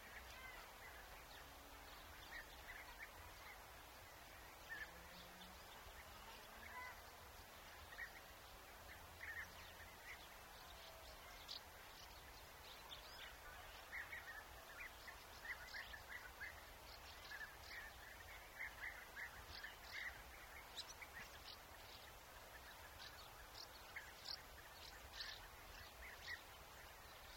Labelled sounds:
European Bee-eater (Merops apiaster)